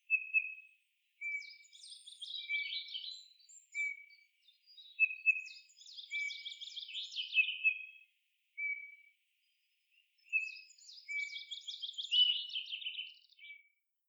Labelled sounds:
Eurasian Bullfinch (Pyrrhula pyrrhula)
- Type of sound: song